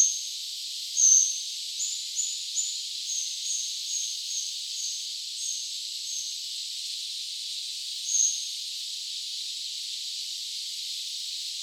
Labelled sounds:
Blue-eared Kingfisher (Alcedo meninting)